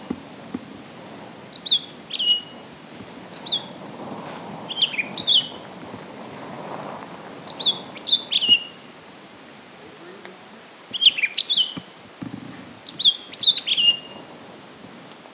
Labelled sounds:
Townsend's Solitaire (Myadestes townsendi)
- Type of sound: song
- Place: Mormon Lake, Coconino County, Arizona, United States
- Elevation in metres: 2200
- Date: 2014-11-20 09:30